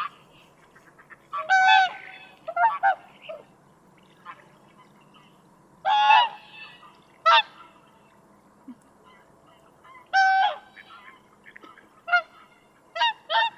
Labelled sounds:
Whooper Swan (Cygnus cygnus)
- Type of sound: alarm call